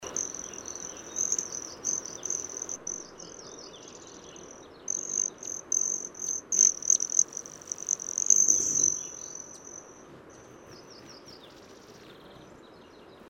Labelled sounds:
Broad-tailed Hummingbird (Selasphorus platycercus)
- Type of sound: wing noise
- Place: Heliograph Peak, Pinaleno Mtns, Graham County, Arizona, United States
- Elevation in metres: 2700
- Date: 2015-06-03 16:18
- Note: wing noise of adult male